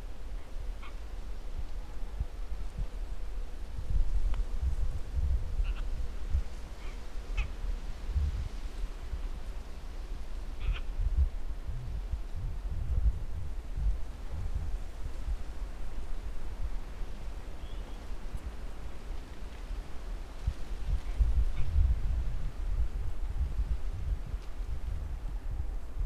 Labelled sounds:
Red-tailed Tropicbird (Phaethon rubricauda)